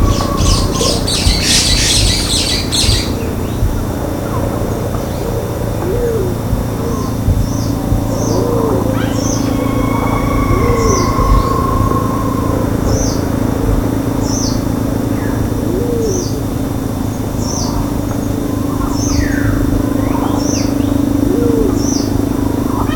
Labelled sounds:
Philippine Megapode (Megapodius cumingii)
- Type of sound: song